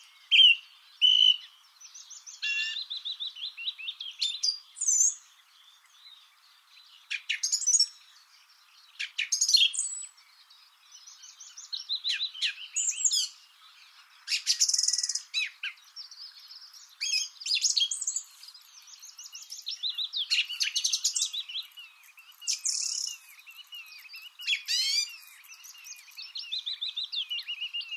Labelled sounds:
Song Thrush (Turdus philomelos)
- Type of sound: song